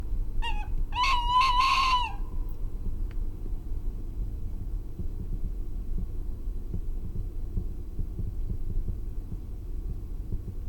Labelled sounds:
Tawny Owl (Strix aluco)
- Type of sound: call
- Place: Ryedale District (near Helperthorpe), North Yorkshire, England, United Kingdom
- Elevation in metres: 80
- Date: 2009-09-11